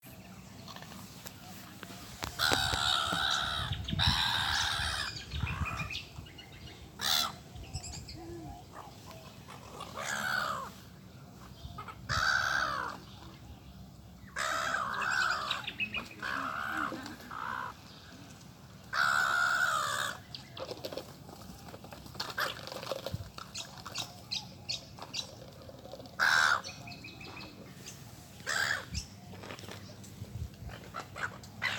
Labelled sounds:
Silver Gull (Chroicocephalus novaehollandiae)
- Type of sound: call
- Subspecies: forsteri
- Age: adult
- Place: Nightcliff, Northern Territory, Australia
- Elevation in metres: 10
- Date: 2022-08-21 07:06
- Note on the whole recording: aggressive calls from birds fighting over food in carpark (discarded junk food containers an be heard rattling as they are dragged across ground)